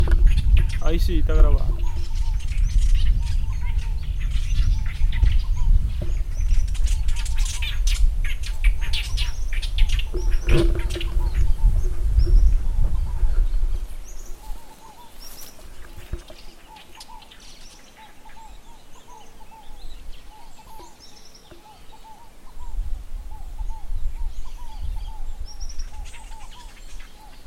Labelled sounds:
Stripe-backed Wren (Campylorhynchus nuchalis)
- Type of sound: song
- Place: Distracción, La Guajira, Colombia
- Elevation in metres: 240
- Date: 2016-06-29 07:30
- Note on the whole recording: A group composed by male and female with two helpers were foraging and taking care of a nest in a tree ( Platymiscium Pinnatum, Fabaceae). Helpers were always close to the nest and male and female were the only ones vocally active. tree is adjacent to a highway between Distraccion and Tomarrazon, being the place highly fragmented with only a few dry forest fragments remaining in this landscape. Cars noise unavoidable